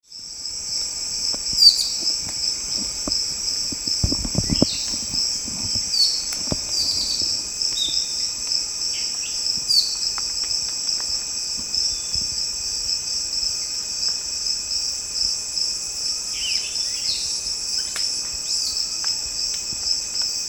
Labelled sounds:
Red-billed Pied Tanager (Lamprospiza melanoleuca)
- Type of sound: call
- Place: Amazon Manu Lodge, Madre de Dios, Peru
- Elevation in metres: 260
- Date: 2011-10-11 8:27
- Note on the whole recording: At least 2 (probably several more) in canopy of terra firme